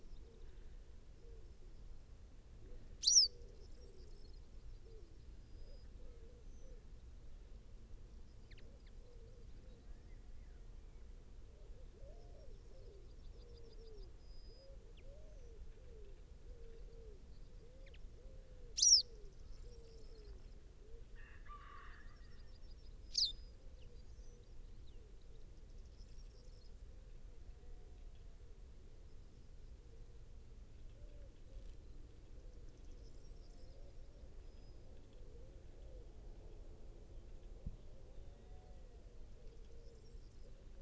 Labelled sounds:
Western Yellow Wagtail (Motacilla flava)
- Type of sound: call
- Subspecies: flavissima
- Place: Ryedale District (near West Heslerton), North Yorkshire, England, United Kingdom
- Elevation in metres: 160
- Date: 2018-07-24 06:02